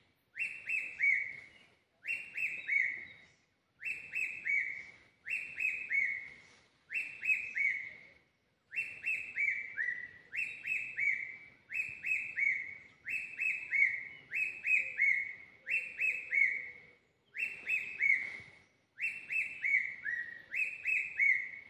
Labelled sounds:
Barred Long-tailed Cuckoo (Cercococcyx montanus)
- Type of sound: song